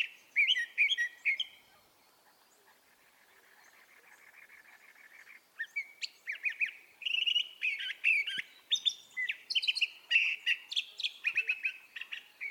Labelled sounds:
Curve-billed Thrasher (Toxostoma curvirostre)
- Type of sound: song